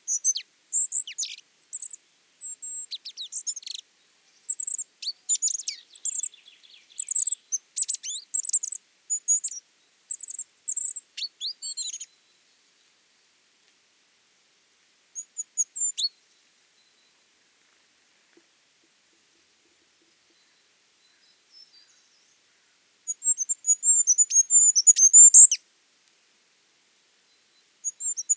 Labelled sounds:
Goldcrest (Regulus regulus)